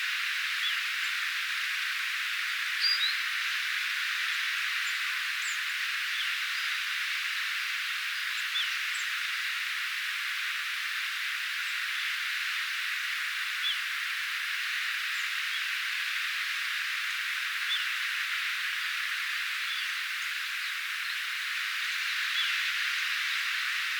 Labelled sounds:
Little Ringed Plover (Charadrius dubius)
- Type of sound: call
- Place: Baikal Ringing Station, Tankhoy, Irkutsk, Russian Federation
- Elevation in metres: 440
- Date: 2018-05-18 06:41